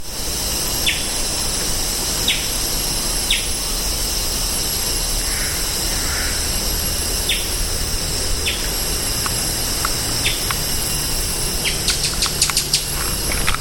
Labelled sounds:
Long-billed Spiderhunter (Arachnothera robusta)
- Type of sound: call
- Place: The Gap, Selangor, Malaysia
- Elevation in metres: 900
- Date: 2012-11-04 13:27